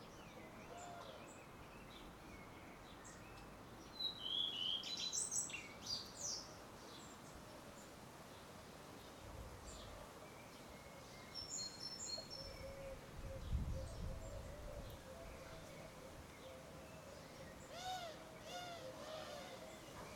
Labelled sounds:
Common Redstart (Phoenicurus phoenicurus)
- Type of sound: song